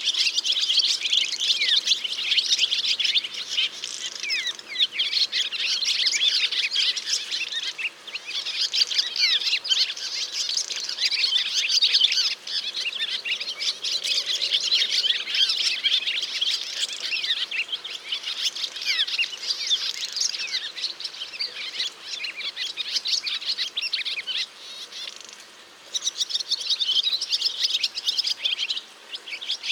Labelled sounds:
Barn Swallow (Hirundo rustica)